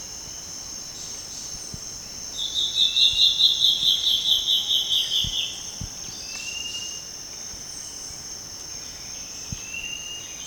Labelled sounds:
Black-faced Antbird (Myrmoborus myotherinus)
- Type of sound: song
- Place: Tierra Blanca, Loreto, Peru
- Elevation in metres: 170
- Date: 2013-06-15 06:30